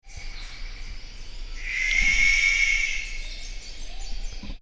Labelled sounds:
Paradise Riflebird (Ptiloris paradiseus)
- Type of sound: call
- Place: Mary Cairncross Scenic Reserve, Maleny, Queensland, Australia
- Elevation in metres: 460
- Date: 2015-11-20 06:30
- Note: Bird sighted after call